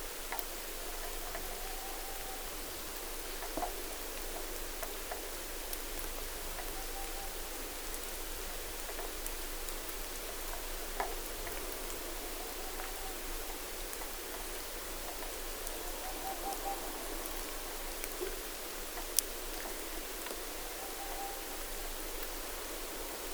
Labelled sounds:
Boreal Owl (Aegolius funereus)
- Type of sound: song